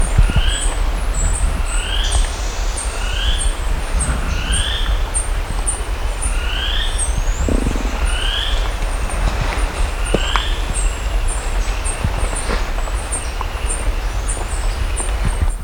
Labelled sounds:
Spillmann's Tapaculo (Scytalopus spillmanni)
- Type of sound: call
- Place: Bellavista, Tandayapa, Ecuador
- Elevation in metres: 2200
- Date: 1998-02-03
- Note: This bird was actually seen!